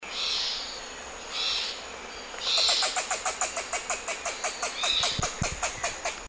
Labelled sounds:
Chestnut-backed Antbird (Poliocrania exsul)
- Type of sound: call
- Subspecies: occidentalis
- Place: Bosque del Rio Tigre Lodge, Osa Peninsula, Costa Rica
- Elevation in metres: 130
- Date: 2014-01-22 10:00